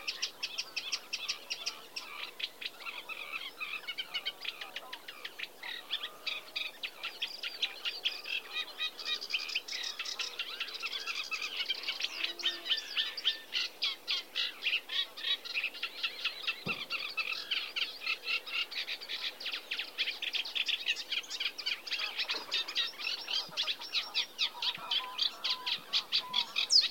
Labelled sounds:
Eurasian Reed Warbler (Acrocephalus scirpaceus)
- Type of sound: song